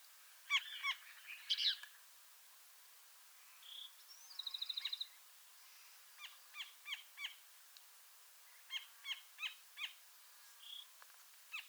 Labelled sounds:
Cassin's Kingbird (Tyrannus vociferans)